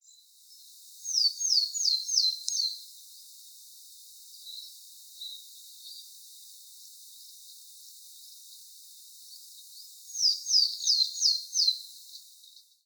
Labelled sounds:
Willow Tit (Poecile montanus)
- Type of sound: song
- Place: Angelteich Ruesdorfer Moor, Heide, Schleswig-Holstein, Germany
- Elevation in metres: 0
- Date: 2013-04-08 07:17
- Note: Sound trapped, a big bog pound surrounded by shrubs and trees in meadow land